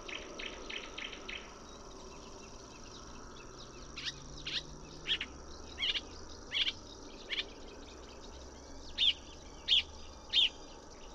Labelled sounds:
Marsh Warbler (Acrocephalus palustris)